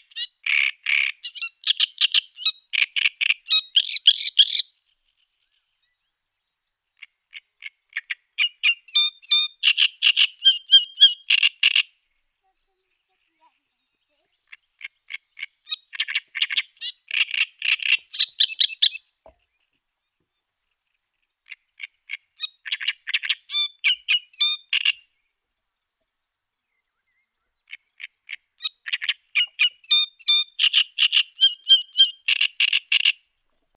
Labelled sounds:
Great Reed Warbler (Acrocephalus arundinaceus)
- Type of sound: song